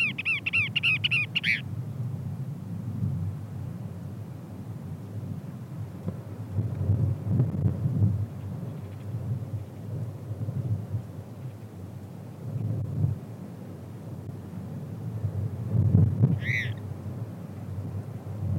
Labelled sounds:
Cassin's Kingbird (Tyrannus vociferans)
- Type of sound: song